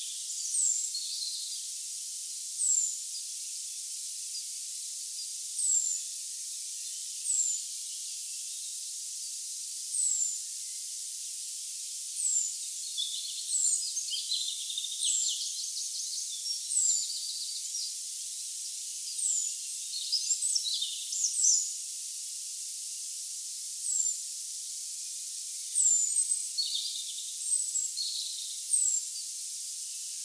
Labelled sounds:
European Robin (Erithacus rubecula)
- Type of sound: alarm call